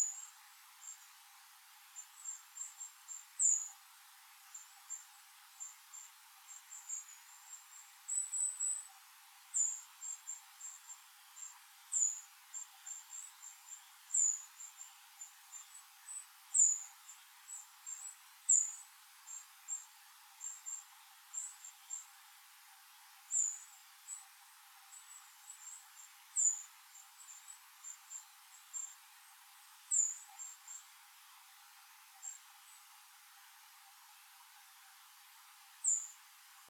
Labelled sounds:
Long-tailed Tit (Aegithalos caudatus)
- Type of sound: call